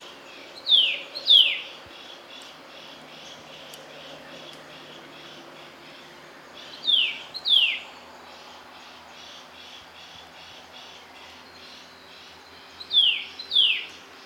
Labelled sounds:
Temminck's Babbler (Pellorneum pyrrogenys)
- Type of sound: song
- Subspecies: canicapillus
- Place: Rafflesia Information Centre, Crocker Range, Sabah, Borneo, Malaysia
- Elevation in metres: 1250
- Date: 2009-07-26 08:08